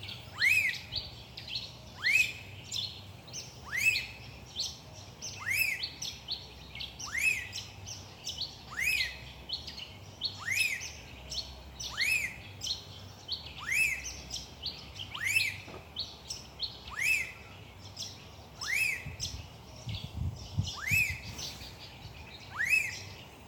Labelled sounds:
Blue-faced Honeyeater (Entomyzon cyanotis)
- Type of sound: dawn song